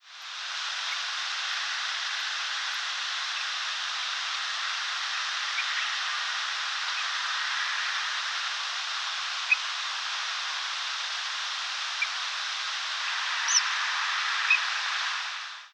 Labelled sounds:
Eurasian Dotterel (Charadrius morinellus)
- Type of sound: nocturnal flight call
- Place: Tarnos, Landes, Nouvelle-Aquitaine, France
- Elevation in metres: 40
- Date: 2022-09-06 03:37